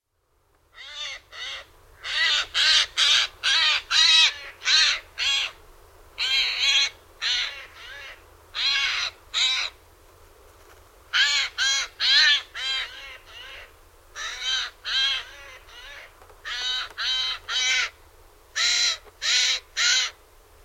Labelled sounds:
Eurasian Jay (Garrulus glandarius)
- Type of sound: call
- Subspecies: corsicanus
- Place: Corte, Corsica, France
- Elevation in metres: 550
- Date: 2011-04-04 07:00